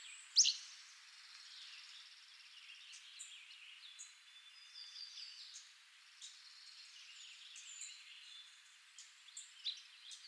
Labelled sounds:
Hammond's Flycatcher (Empidonax hammondii)